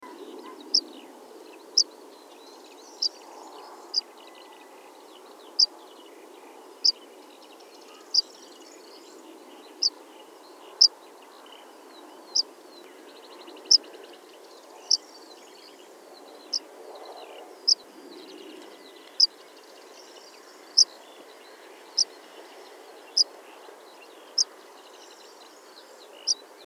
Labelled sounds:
Corn Bunting (Emberiza calandra)
- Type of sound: call
- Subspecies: calandra
- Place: Prunay-sur-Essonne, Essonne, Île-de-France, France
- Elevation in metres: 110
- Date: 2016-03-11 09:00